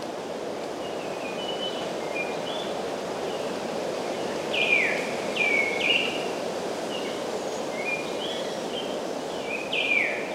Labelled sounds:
African Emerald Cuckoo (Chrysococcyx cupreus)
- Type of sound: song